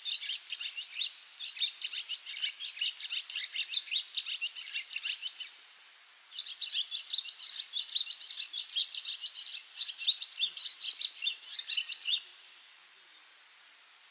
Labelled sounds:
Barn Swallow (Hirundo rustica)
- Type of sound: dawn song